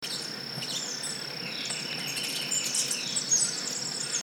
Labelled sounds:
Green-backed Becard (Pachyramphus viridis)
- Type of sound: song
- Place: Canoinhas, Santa Catarina, Brazil
- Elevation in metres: 750
- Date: 2016-03-16 07:30
- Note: FCF1613 - Fonoteca Casa da Floresta